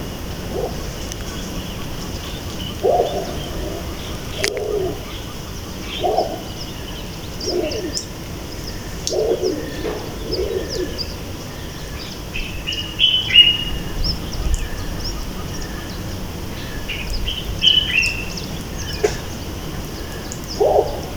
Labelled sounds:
Speckled Pigeon (Columba guinea)